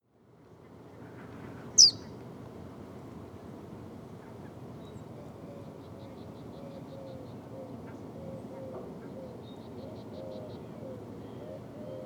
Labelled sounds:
Verdin (Auriparus flaviceps)
- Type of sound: call, song
- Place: California (near Calipatria), Imperial County, California, United States
- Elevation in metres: -70
- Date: 2017-02-15 15:58
- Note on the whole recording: The last bird of the day, just out side the Visitor’s Center. I was lucky to be just under the tree with the Verdin calling then singing above me. Note the song pattern: up, down, up for the 3 note song, but up, down, up, up for the 4 note song. The song starts at 1:09.5